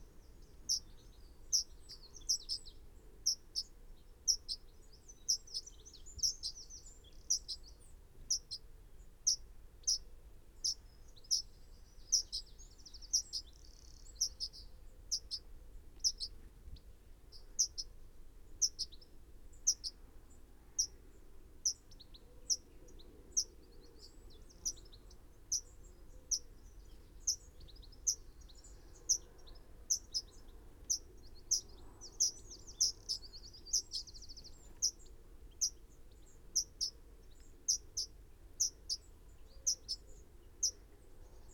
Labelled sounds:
Yellowhammer (Emberiza citrinella)
- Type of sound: call